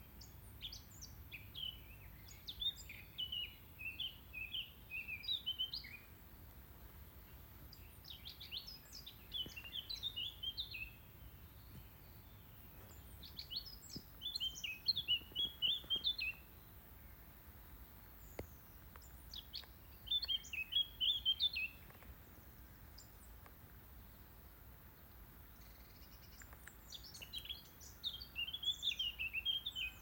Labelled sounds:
Eurasian Blackcap (Sylvia atricapilla)